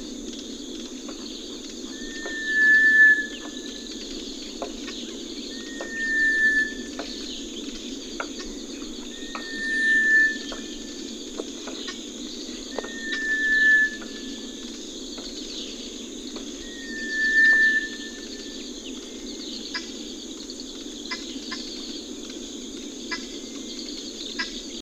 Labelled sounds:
Hook-billed Vanga (Vanga curvirostris)
- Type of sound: song